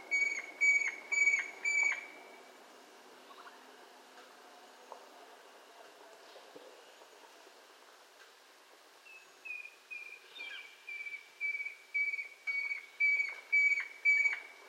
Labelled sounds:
Eared Quetzal (Euptilotis neoxenus)